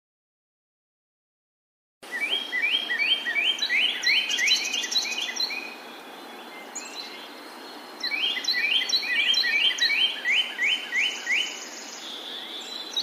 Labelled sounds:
Carolina Wren (Thryothorus ludovicianus)
- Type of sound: dawn song, song
- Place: City of Jamestown, Chautauqua County, New York, United States
- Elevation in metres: 460
- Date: 2023-04-16 06:00